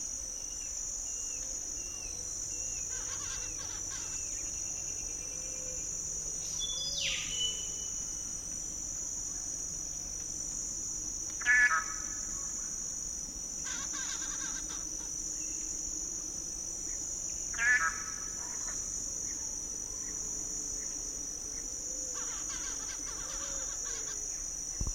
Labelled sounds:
Flame Bowerbird (Sericulus ardens)
- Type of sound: call